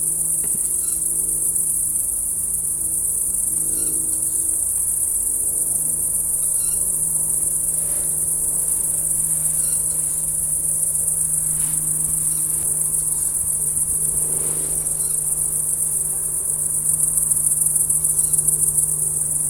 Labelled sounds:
Tawny Owl (Strix aluco)
- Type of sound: begging call